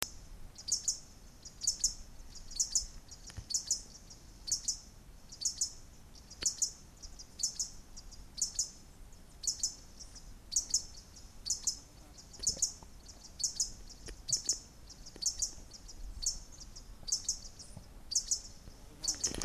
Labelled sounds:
Lesser Violetear (Colibri cyanotus)
- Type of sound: song
- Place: RNA El Dorado, Sierra de Santa Marta, Magdalena, Colombia
- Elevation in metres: 1800